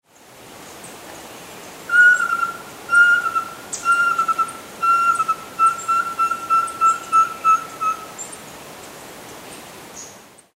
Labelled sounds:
Andean Pygmy Owl (Glaucidium jardinii)
- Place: DCS Campoalegre - Carretera entrada San Vicente, Santa Rosa de Cabal, Risaralda, Colombia
- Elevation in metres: 2600
- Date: 2021-01-24 10:30